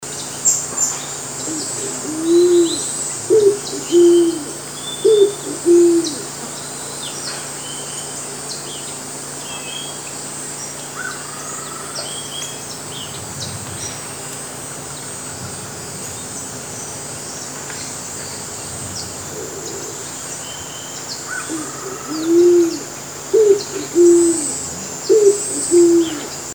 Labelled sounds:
Scaled Pigeon (Patagioenas speciosa)
- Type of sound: song
- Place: Altos del Torreón, Altos de Cerro Azul, Panama
- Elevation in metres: 800
- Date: 2013-07-12 15:00